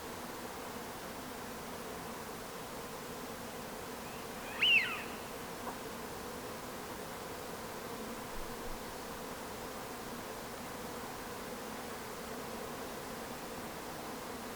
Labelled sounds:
Eurasian Wigeon (Mareca penelope)
- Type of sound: song